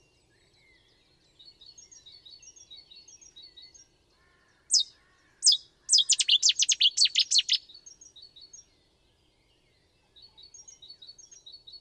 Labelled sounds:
Cetti's Warbler (Cettia cetti)
- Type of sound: song